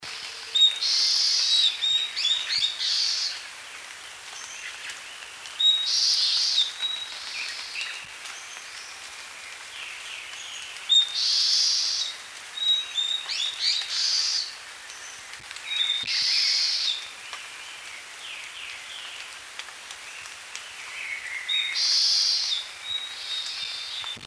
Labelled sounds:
Ochre-rumped Antbird (Drymophila ochropyga)
- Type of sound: female song, song
- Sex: male
- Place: Itatiaia National Park. Rio Maromba trail, Brazil
- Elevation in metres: 2400
- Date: 1996-11-02 08:15
- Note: montane forest, in dead bamboo